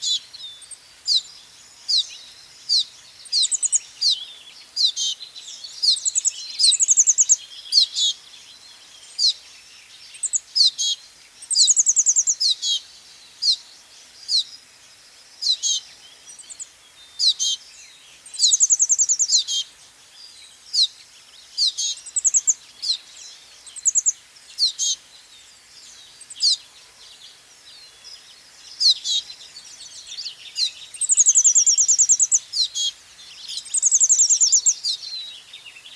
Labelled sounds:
Lesser Goldfinch (Spinus psaltria)